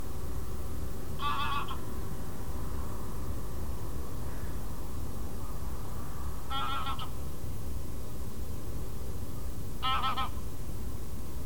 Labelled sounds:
Greylag Goose (Anser anser)
- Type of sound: flight call, nocturnal flight call
- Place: Great Britain (near Hunmanby), North Yorkshire, England, United Kingdom
- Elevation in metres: 60
- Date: 2021-04-20 01:56